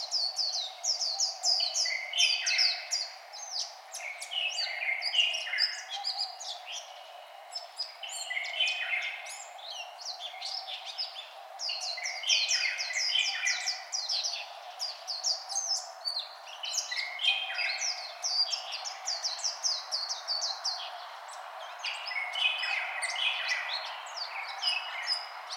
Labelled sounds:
Swinhoe's White-eye (Zosterops simplex)
- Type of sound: dawn song